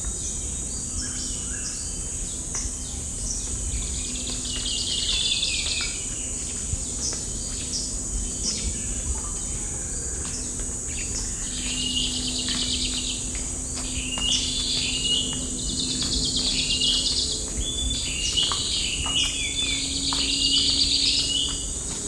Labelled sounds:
Arctic Warbler (Phylloscopus borealis)
- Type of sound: song